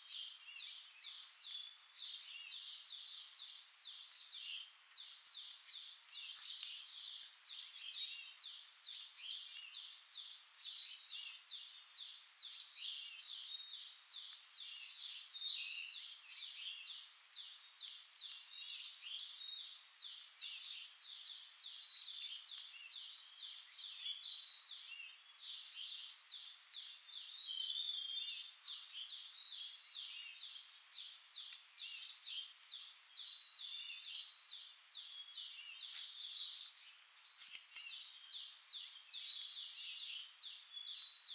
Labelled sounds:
Black-naped Monarch (Hypothymis azurea)
- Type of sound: call